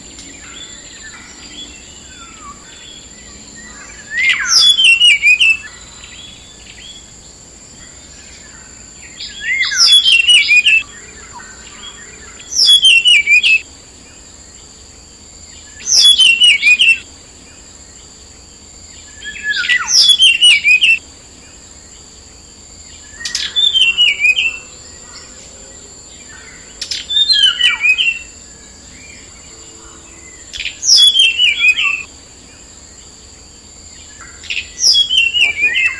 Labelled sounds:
Mangrove Blue Flycatcher (Cyornis rufigastra)
- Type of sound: song